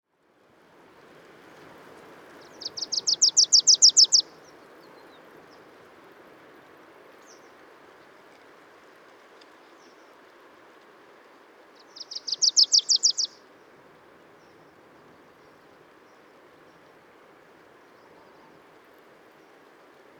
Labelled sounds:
Wilson's Warbler (Cardellina pusilla)
- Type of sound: song
- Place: Nome, Nome Census Area, Alaska, United States
- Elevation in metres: 0
- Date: 2017-06-07 15:11